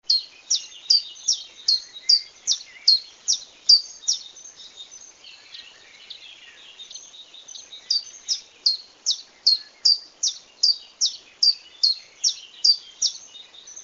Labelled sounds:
Common Chiffchaff (Phylloscopus collybita)
- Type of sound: song
- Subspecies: collybita
- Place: Domaine du Rey, Lignairolles, France
- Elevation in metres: 225
- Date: 2008-05-17